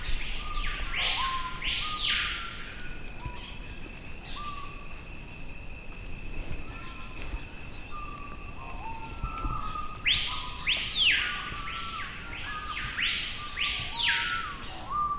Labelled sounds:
Screaming Piha (Lipaugus vociferans)
- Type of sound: song
- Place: Coronel Portillo, Ucayali, Peru
- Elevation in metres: 160
- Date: 2014-10-29 10:00